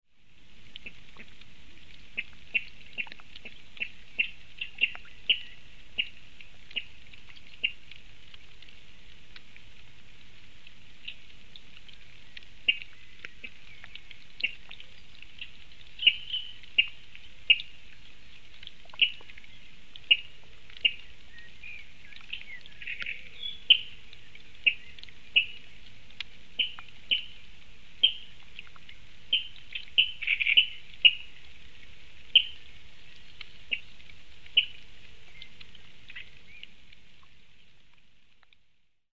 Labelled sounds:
Water Rail (Rallus aquaticus)
- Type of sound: song
- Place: Engures ezers, Latvia
- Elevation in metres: 0
- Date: 2017-05-31 16:05
- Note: In the rain. Recorded from webcam Bittern (Lielais dumpis), Lake Engure, Latvia